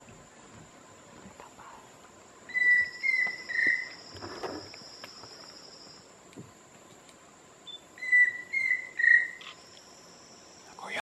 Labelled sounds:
Pheasant Cuckoo (Dromococcyx phasianellus)
- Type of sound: song
- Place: Orillas del rio caqueta, Puerto Leguízamo, Putumayo, Colombia
- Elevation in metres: 170
- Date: 2017-03-22 12:41